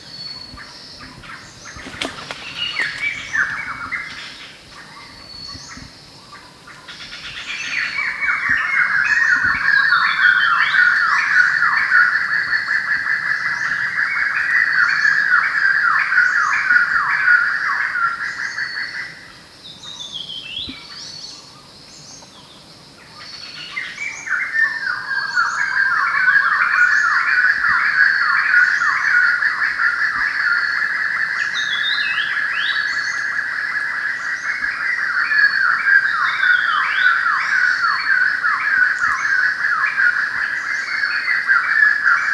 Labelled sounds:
Black-hooded Laughingthrush (Garrulax milleti)
- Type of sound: song
- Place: Măng Đen, Kon Plông, Kon Tum, Vietnam
- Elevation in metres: 1100
- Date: 2023-03-18 10:30